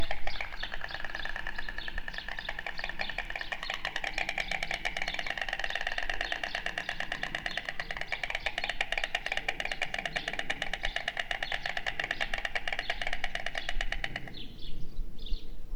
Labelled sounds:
White Stork (Ciconia ciconia)
- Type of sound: bill clapping
- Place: Parey, Brandenburg, Germany
- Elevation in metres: 20
- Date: 2017-04-28 16:00
- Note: a pair in the nest